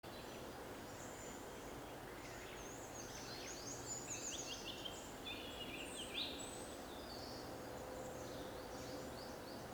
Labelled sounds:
Eurasian Treecreeper (Certhia familiaris)
- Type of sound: song
- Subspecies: caucasica
- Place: Lerik, Ardabil Province, Azerbaijan
- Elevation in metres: 1100
- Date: 2019-04-05 18:00